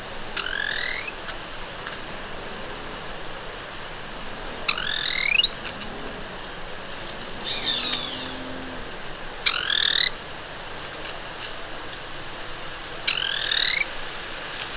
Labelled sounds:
Spot-breasted Wren (Pheugopedius maculipectus)
- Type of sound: call
- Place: Minatitlan, refineria de SAnta Alejandrina, Veracruz, Mexico
- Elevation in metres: 40
- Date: 2019-02-08 11:30
- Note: wildtronics mono amplified Tascam DR05 audacity, normalized at -2 Db